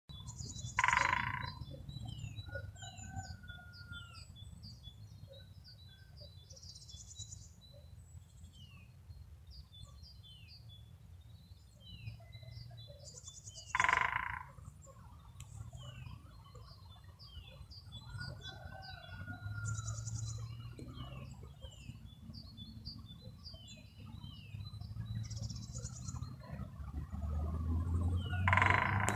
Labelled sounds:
Great Spotted Woodpecker (Dendrocopos major)
- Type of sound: drumming
- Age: adult
- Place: Odorheiu Secuiesc, Municipiul Odorheiu Secuiesc, Județul Harghita, Romania
- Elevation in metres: 510
- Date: 2022-02-28 08:00